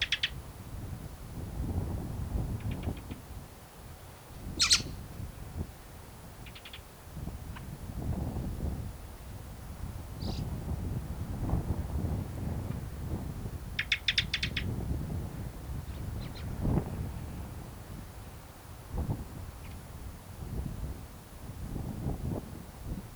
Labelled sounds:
Ring Ouzel (Turdus torquatus)